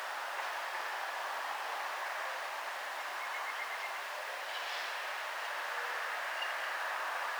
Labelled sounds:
Eurasian Whimbrel (Numenius phaeopus)
- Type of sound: flight call, nocturnal flight call
- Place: Aljarafe (near Sanlúcar la Mayor), Sevilla, Andalucía, Spain
- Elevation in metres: 140
- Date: 2023-03-19 23:30
- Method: in the hand